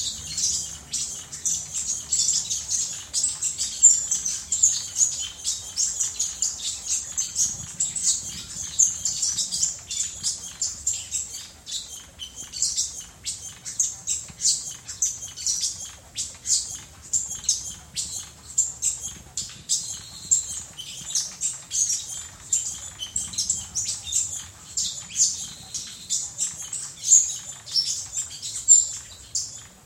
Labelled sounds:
Long-tailed Sabrewing (Pampa excellens)
- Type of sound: song